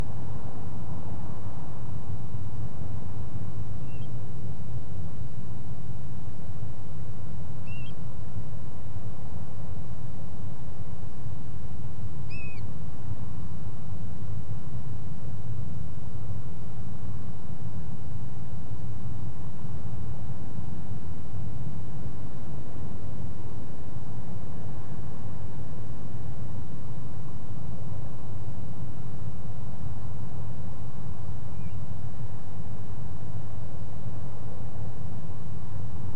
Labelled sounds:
European Golden Plover (Pluvialis apricaria)
- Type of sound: nocturnal flight call
- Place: Tory Island, County Donegal, County Donegal, Ireland
- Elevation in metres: 10
- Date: 2021-10-15 02:30